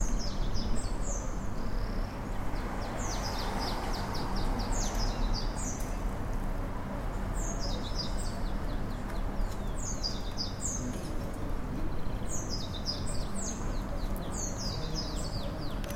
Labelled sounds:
African Blue Tit (Cyanistes teneriffae)
- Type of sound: song
- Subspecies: teneriffae
- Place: Santa Cruz de Tenerife, Tenerife, Canary Islands, Spain
- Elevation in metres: 70
- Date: 2021-12-19 18:00